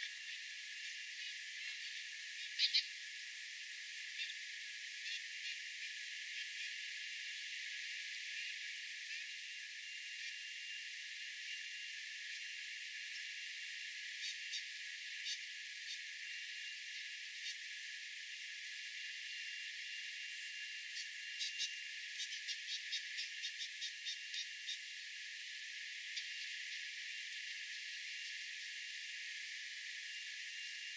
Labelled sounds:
Western Olivaceous Warbler (Iduna opaca)
- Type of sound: begging call, call
- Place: brazo del este, sevilla, andalucía, Spain
- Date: 2015-08-01